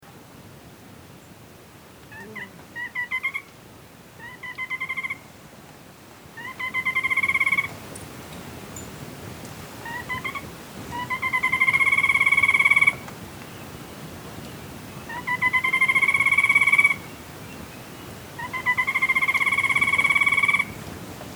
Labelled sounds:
Spillmann's Tapaculo (Scytalopus spillmanni)
- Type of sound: song
- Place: La Eme, Urrao, Antioquia, Colombia
- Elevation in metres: 2700
- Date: 2014-03-07 08:00